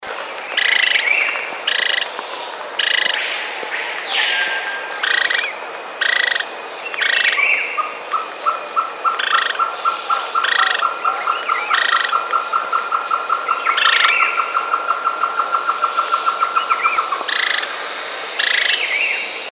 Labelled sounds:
Yellow Tyrannulet (Capsiempis flaveola)
- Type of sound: call
- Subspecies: cerula
- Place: Rio Grande, Sierra de Imataca, Bolívar, Venezuela
- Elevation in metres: 280
- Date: 2005-10-19 16:30